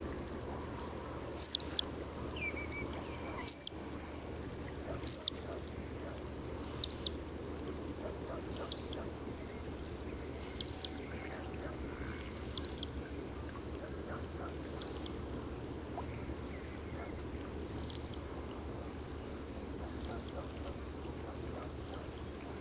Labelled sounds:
Common Sandpiper (Actitis hypoleucos)
- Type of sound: flight call
- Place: Plouézec, Côtes-d'Armor, Bretagne, France
- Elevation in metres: 50
- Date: 2013-08-08